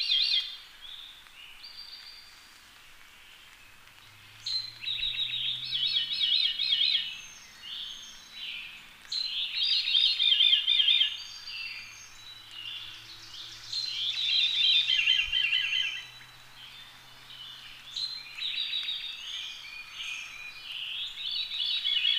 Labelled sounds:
Veery (Catharus fuscescens)
- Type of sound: song